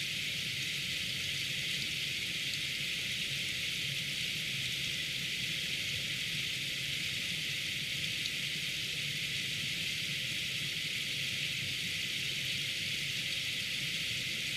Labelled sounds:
White-throated Dipper (Cinclus cinclus)